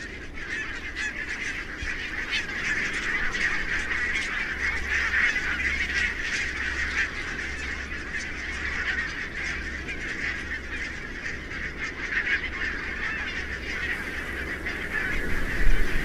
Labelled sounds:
Barnacle Goose (Branta leucopsis)